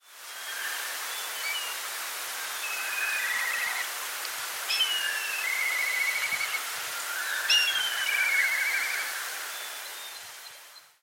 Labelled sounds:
Yellow-billed Kite (Milvus aegyptius)
- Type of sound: call, flight call
- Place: Sibuya Private Reserve, Kenton on Sea, Eastern Cape, South Africa
- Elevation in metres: 40
- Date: 2019-11-23 07:44
- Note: One of a few birds flying along the crest of a hill, interacting with other Kites